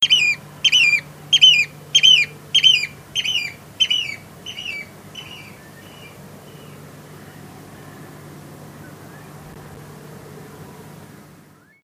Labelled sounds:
Eurasian Oystercatcher (Haematopus ostralegus)
- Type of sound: song
- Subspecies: osculans
- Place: Dandong Shi, Liaoning Sheng, China
- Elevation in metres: 0
- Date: 2019-04-06 10:30